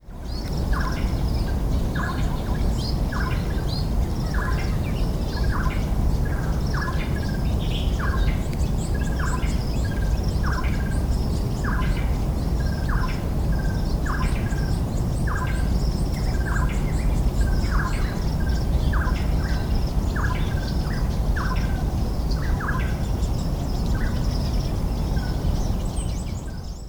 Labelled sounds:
Yellow-crowned Gonolek (Laniarius barbarus)
- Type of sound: call
- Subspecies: barbarus
- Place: Forêt de Bängr-Weoogo, Ouagadougou, Burkina Faso
- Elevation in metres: 300
- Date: 2013-03-17 08:00